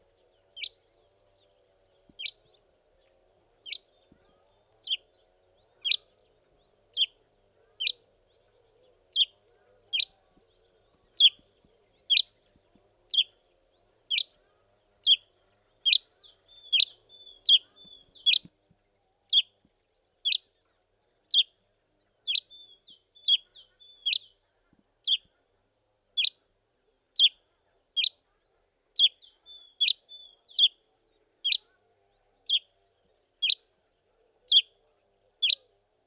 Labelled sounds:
Saxaul Sparrow (Passer ammodendri)
- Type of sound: song
- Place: Topar Village, Almaty Province, Kazakhstan
- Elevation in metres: 360
- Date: 2014-05-17 10:30